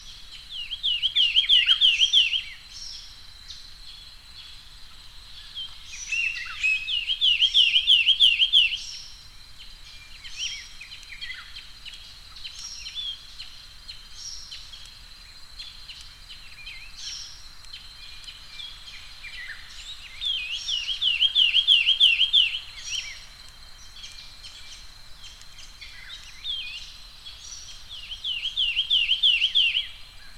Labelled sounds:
Lemon-chested Greenlet (Hylophilus thoracicus)
- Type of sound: song
- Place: Angra dos Reis, Rio de Janeiro, Brazil
- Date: 2004-07-26 07:00
- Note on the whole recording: ID certainty 100%. (Archiv. tape 324 side B track 8 seq. A)